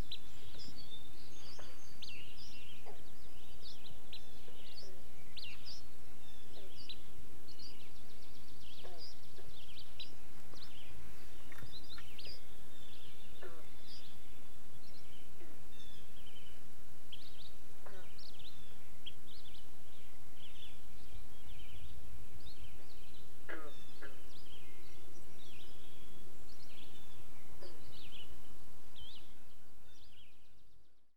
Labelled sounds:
Alder Flycatcher (Empidonax alnorum)